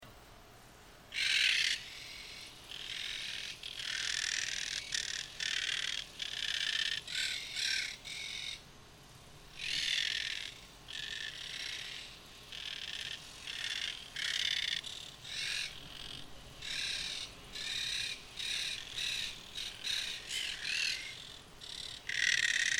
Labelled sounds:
Monk Parakeet (Myiopsitta monachus)
- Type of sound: call
- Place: New Port Richey, Pasco Co., Florida, United States
- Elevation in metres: 5
- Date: 2012-05-22 17:40
- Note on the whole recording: natural vocalization; calls from a pair of birds that were part of a larger group, near a nesting colony in a power substation. These individuals were part of the well established Florida population of this species